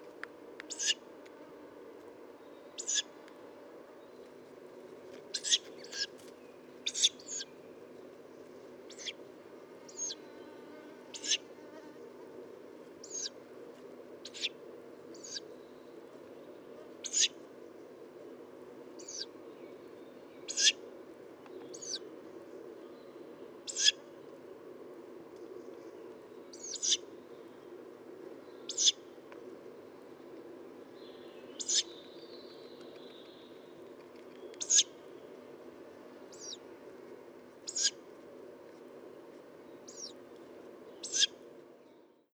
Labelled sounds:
Ural Owl (Strix uralensis)